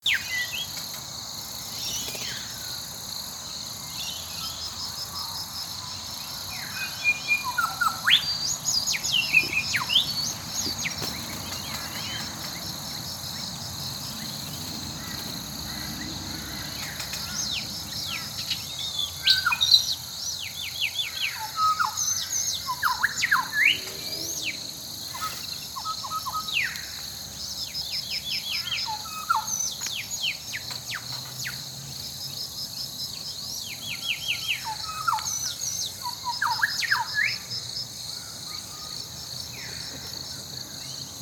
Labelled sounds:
Grey Shrikethrush (Colluricincla harmonica)
- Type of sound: song, insects; car noise
- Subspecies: harmonica
- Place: Aspley, Brisbane City, Queensland, Australia
- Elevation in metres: 30
- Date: 2020-02-16 05:41